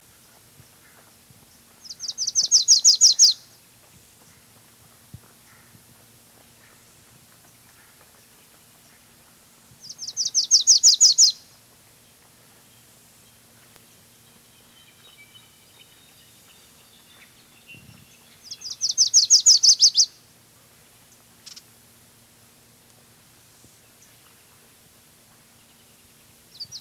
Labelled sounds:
Slate-throated Whitestart (Myioborus miniatus)
- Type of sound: song
- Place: Cerro San Felipe (La Cumbre), Oaxaca 2600 -, Mexico
- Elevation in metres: 2800
- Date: 2001-03-11 07:30